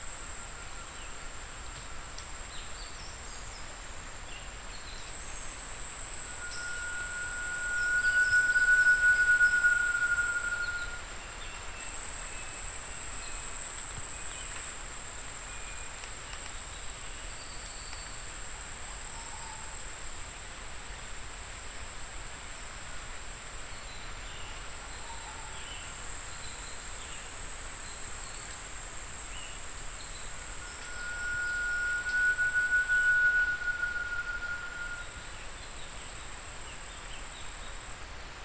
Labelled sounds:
Brazilian Tinamou (Crypturellus strigulosus)
- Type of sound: ID certainty 100%. (Archiv. tape 351 side A track 4 seq. A)